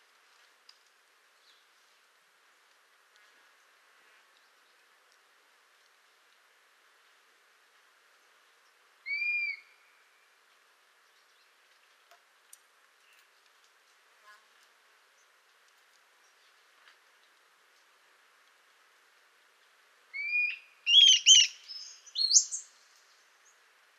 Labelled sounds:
Pacific-slope Flycatcher (Empidonax difficilis)
- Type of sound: call